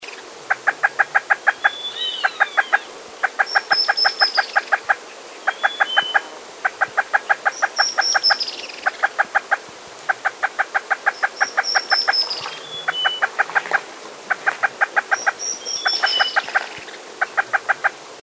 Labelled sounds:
Blackish Tapaculo (Scytalopus latrans)
- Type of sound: song
- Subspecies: subcinereus
- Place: Celica, Loja, Ecuador
- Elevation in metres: 1800
- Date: 2002-01-04 09:30